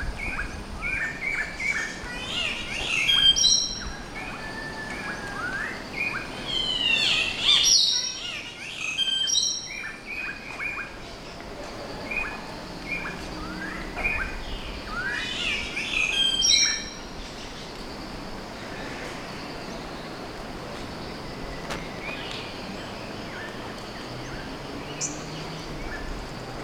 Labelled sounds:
Balicassiao (Dicrurus balicassius)
- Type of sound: song